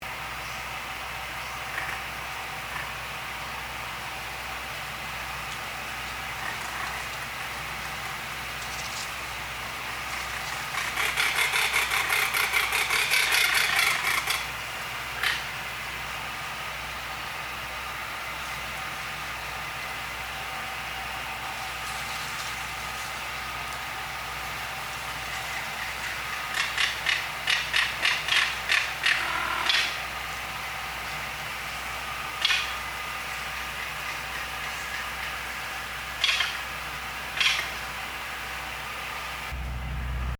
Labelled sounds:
Crested Caracara (Caracara plancus)
- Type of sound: call
- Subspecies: plancus
- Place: Poconé, Mato Grosso, Brazil
- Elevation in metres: 110
- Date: 2017-08-19 14:00
- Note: Group of about 6-7 birds, 2 of which copulate at about 0:12, about 60ft away from me, up in the trees